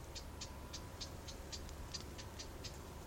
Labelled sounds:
Eastern Olivaceous Warbler (Iduna pallida)
- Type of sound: call
- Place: Kilminning, Fife, Scotland, United Kingdom
- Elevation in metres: 10
- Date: 2012-10-20